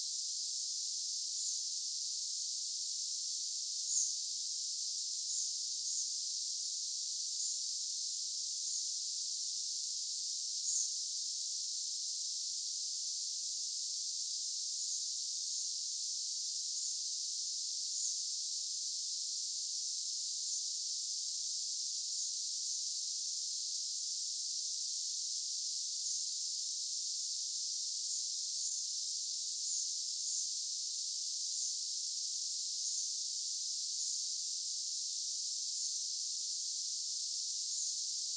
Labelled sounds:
Hawfinch (Coccothraustes coccothraustes)
- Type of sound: call